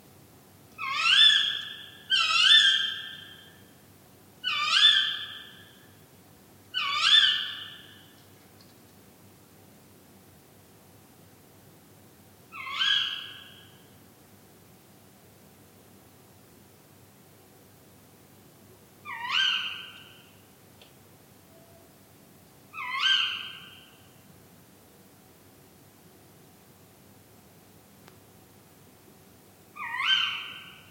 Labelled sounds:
Tawny Owl (Strix aluco)
- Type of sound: call, pulsed hooting
- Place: Kalmthout, Antwerpen, Vlaanderen, Belgium
- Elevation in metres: 20
- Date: 2020-09-10 08:00